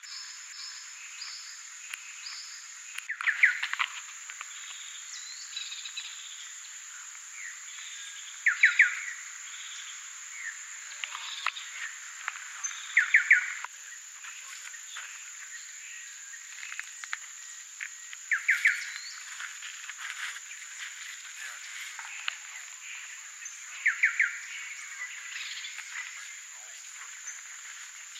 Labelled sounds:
Buff-breasted Wren (Cantorchilus leucotis)
- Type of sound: call
- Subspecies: albipectus
- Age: adult
- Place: Surama, Upper Takutu-Upper Essequibo, Guyana
- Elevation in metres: 70
- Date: 2020-01-26 07:30
- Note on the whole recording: Calls from a single individual